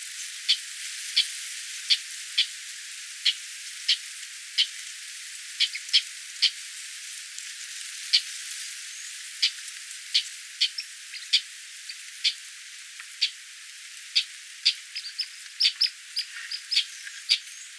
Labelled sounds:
Kilombero Weaver (Ploceus burnieri)
- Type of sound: call